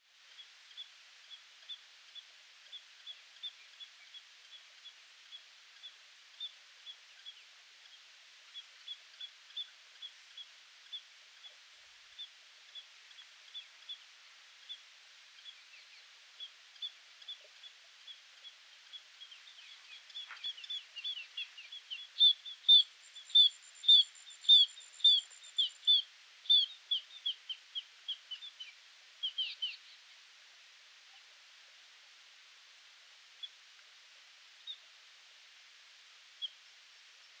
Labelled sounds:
Scaly-breasted Munia (Lonchura punctulata)
- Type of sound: call
- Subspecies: topela
- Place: Luang Namtha (paddyfields SW), Luang Namtha, Laos
- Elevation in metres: 550
- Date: 2022-09-03 16:30
- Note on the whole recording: First faint calls by a small flock feeding in grass tussocks, then louder calls nearby